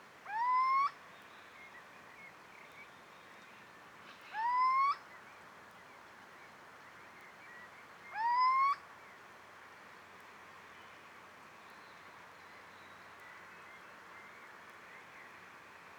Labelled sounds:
Little Owl (Athene noctua)
- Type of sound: song